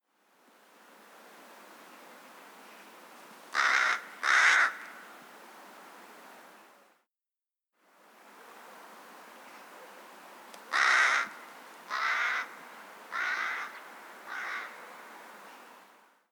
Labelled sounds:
Rook (Corvus frugilegus)
- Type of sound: call, flight call, wing beats
- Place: Tychy Hetmańska (near Tychy), Tychy, śląskie, Poland
- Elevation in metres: 260
- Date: 2021-01-21 09:00
- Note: City park, high pass filter 200 Hz 48 dB, ZOOM H1n. Interval shortened